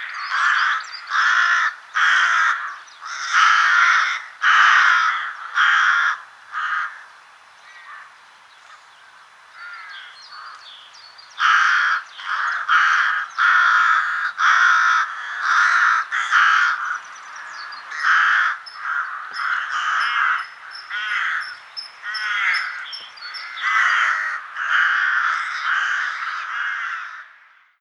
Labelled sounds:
Rook (Corvus frugilegus)